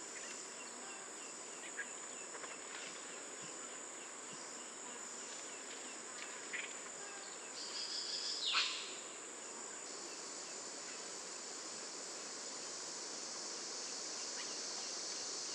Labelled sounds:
White-naped Monarch (Carterornis pileatus)